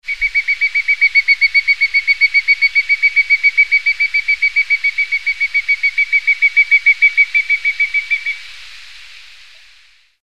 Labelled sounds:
Great Black Hawk (Buteogallus urubitinga)
- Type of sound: song
- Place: PN Chaco, Chaco, Argentina